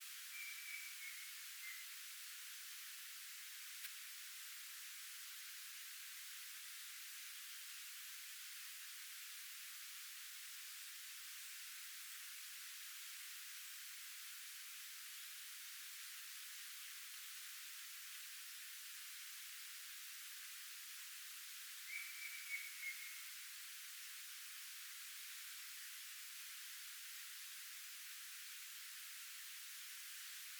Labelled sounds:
Grey-headed Woodpecker (Picus canus)
- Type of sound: call
- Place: Stadtwald Augsburg, WEST OF LANGES GERÄUMT, Germany
- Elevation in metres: 500
- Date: 2015-07-14 08:30